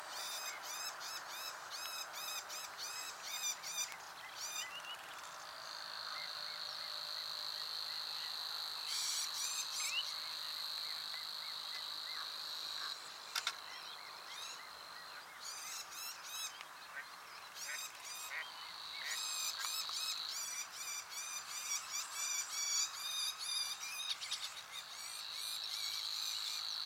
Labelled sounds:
Red-backed Shrike (Lanius collurio)
- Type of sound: begging call
- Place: Landkreis Vorpommern-Greifswald (near Murchin), Mecklenburg-Vorpommern, Germany
- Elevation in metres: 0
- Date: 2020-07-18 06:00